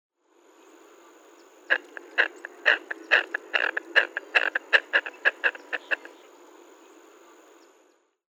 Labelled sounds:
American Coot (Fulica americana)
- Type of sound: call
- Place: Viera Wetlands, Florida, United States
- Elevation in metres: 10
- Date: 2013-12-01 09:16
- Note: not seen calling among about twenty coots feeding in marsh